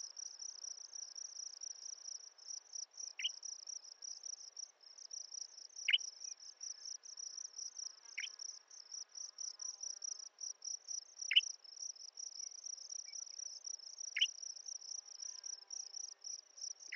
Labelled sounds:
Western Meadowlark (Sturnella neglecta)
- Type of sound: call